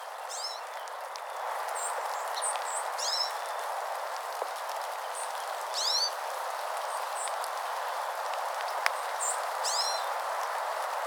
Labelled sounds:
Pine Siskin (Spinus pinus)
- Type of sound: call, zree
- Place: Matawan, Middlesex County, New Jersey, United States
- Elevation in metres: 0
- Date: 2020-10-16 07:30
- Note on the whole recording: Pine Barren